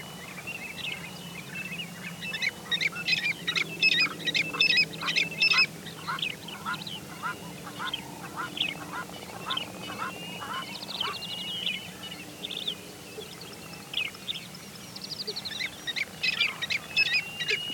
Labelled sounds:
Orange River Francolin (Scleroptila gutturalis)
- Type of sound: song